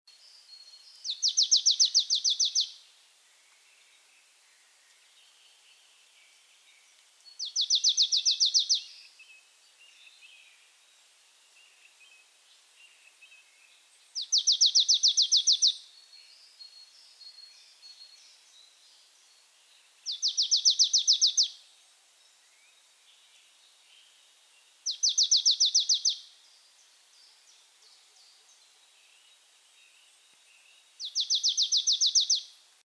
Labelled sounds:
Marsh Tit (Poecile palustris)
- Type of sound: song
- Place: Berlin, Spandau Forest, Germany
- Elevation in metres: 30
- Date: 2020-04-16 12:29